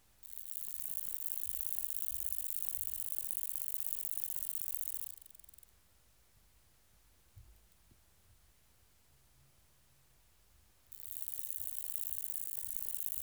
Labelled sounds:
Long-winged Conehead (Conocephalus fuscus)
- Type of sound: calling song
- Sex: male
- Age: adult
- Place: Ooipolder Nijmegen, Netherlands
- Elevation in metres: 10
- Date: 1993-09-13
- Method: studio recording
- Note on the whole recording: m, roep, minimaal 8cm, 22,6°C, setting:3,5